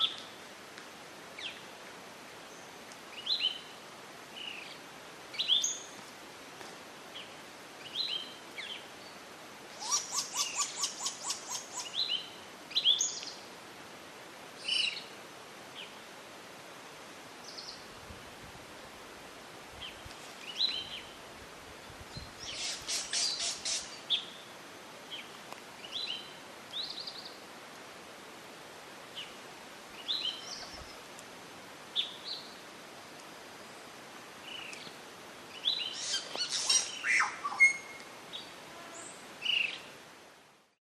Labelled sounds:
Yellow-rumped Cacique (Cacicus cela)